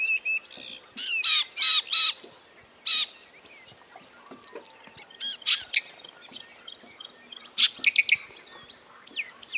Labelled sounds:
Rattling Cisticola (Cisticola chiniana)
- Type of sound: call
- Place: City of Matlosana (near Klerksdorp), Southern DC, North West, South Africa
- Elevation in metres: 1400
- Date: 2020-11-25 07:00